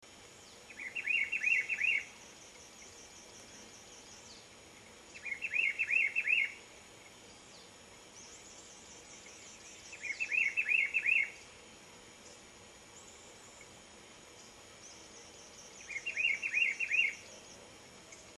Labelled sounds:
Rufous-browed Peppershrike (Cyclarhis gujanensis)
- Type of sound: song
- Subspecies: ochrocephala
- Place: 'Salus S.A.', near Minas, Lavall, Uruguay
- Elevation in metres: 00
- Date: 2006-08-25 16:30
- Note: In Argentine and Uruguay this bird is named